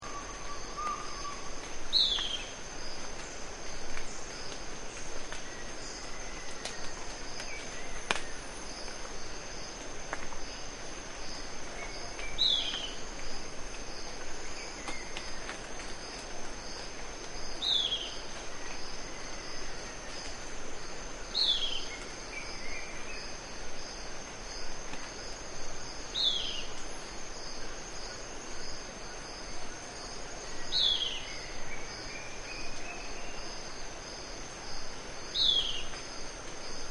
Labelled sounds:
Round-tailed Manakin (Ceratopipra chloromeros)
- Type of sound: song
- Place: Manu Learning Center, Madre de Dios, Peru
- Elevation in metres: 500
- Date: 2011-06-16 07:02
- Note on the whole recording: same session as XC122618. sad whimper notes